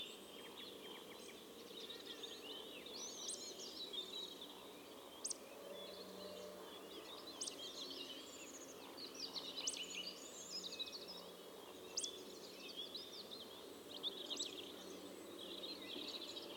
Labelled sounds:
Eurasian Woodcock (Scolopax rusticola)
- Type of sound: nocturnal flight call
- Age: adult
- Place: Ireland, Cork, County Cork
- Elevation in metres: 240
- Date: 2020-05-28 23:00